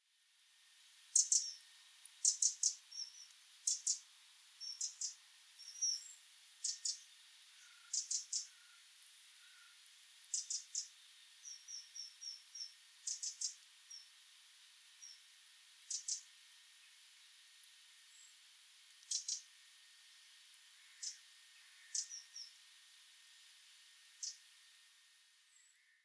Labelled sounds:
Eurasian Wren (Troglodytes troglodytes)
- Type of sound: call
- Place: Malvern, Worcestershire, England, United Kingdom
- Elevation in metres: 60
- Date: 2021-12-26 15:45